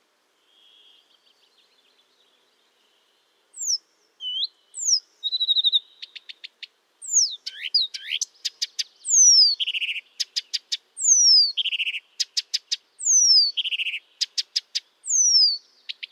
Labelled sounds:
Blyth's Reed Warbler (Acrocephalus dumetorum)
- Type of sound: song